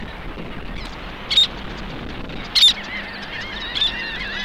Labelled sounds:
Least Tern (Sternula antillarum)
- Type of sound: call
- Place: Bolivar Flats, TX, United States
- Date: 1999-04-08 07:00
- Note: ID certainty 100%. (Archiv. tape 74 side A track 31 seq. A)